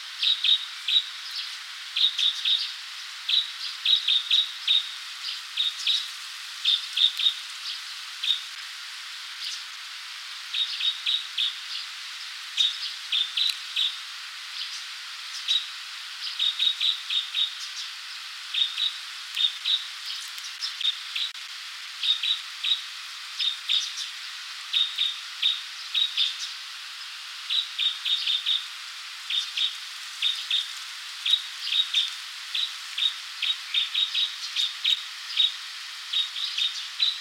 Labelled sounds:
Red Crossbill (Loxia curvirostra)
- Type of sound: call